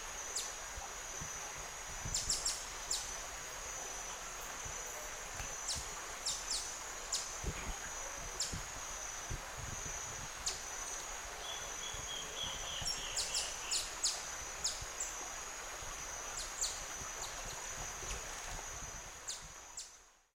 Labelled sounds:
Fiery Topaz (Topaza pyra)
- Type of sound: song